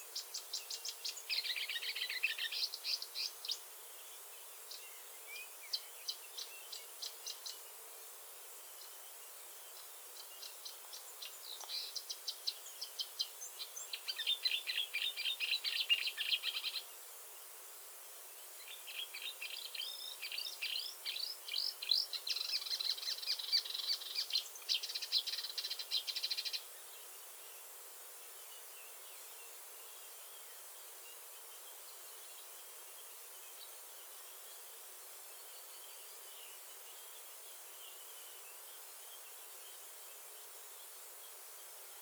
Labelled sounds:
Marsh Warbler (Acrocephalus palustris)